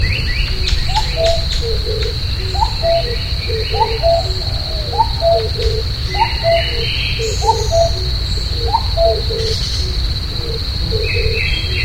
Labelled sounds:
Common Cuckoo (Cuculus canorus)
- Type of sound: song
- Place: Hunan province Yueyang Dong Ting Lake, China
- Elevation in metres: 30
- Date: 2011-06-23 7:00